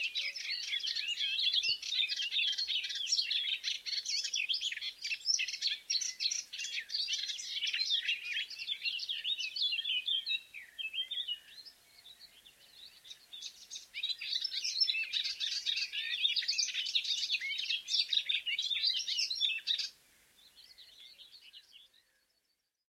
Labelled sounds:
Melodious Warbler (Hippolais polyglotta)
- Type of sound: song